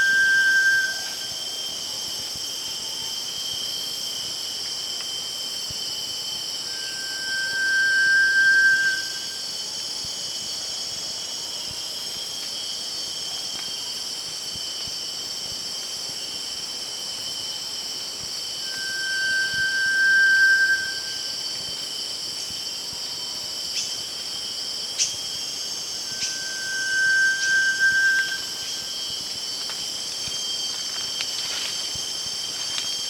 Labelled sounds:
Rail-babbler (Eupetes macrocerus)
- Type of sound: song